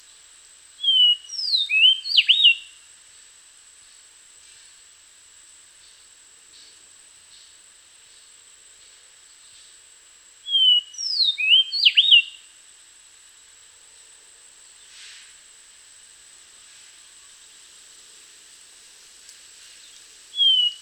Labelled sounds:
Spot-breasted Wren (Pheugopedius maculipectus)
- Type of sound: song
- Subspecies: canobrunneus
- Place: Chemuyil predio el venado Tulum, Quintana Roo, Mexico
- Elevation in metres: 10
- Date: 2019-05-02 16:30